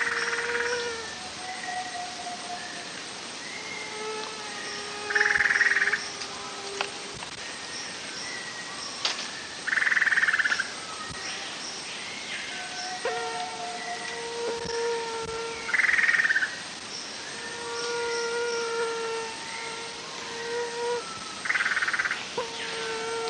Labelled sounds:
Grey Antbird (Cercomacra cinerascens)
- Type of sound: call